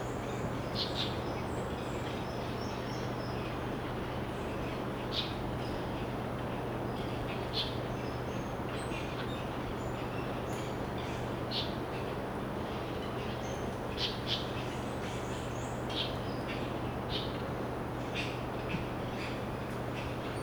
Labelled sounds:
Seychelles Warbler (Acrocephalus sechellensis)
- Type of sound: alarm call
- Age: adult
- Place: Cousin Island Special Reserve, Seychelles
- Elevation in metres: 20
- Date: 2022-02-21 15:00
- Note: subadult, 2CY. Olympus LS-12